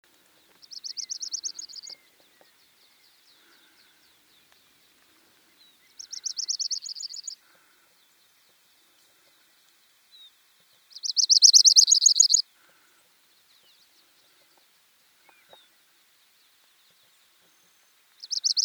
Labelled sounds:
Ochre-breasted Pipit (Anthus nattereri)
- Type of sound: song
- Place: Parque Nacional Serra da Canastra, São Roque de Minas, MG, Brazil
- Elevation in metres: 1100
- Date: 2002-10-31 09:31
- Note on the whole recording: upper park - cerrado campo limpo - after a little playback